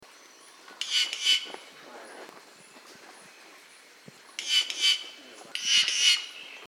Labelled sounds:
Inca Jay (Cyanocorax yncas)
- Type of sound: call
- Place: Camp one, Tanager camp, Ucayali Region, Peru
- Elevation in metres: 1700
- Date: 2013-09-30 05:57